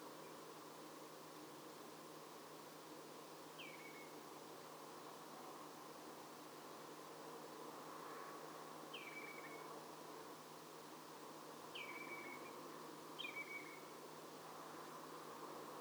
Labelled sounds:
Common Redshank (Tringa totanus)
- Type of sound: nocturnal flight call
- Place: Great Britain (near Ulverston), Cumbria, England, United Kingdom
- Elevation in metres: 20
- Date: 2022-08-06 02:15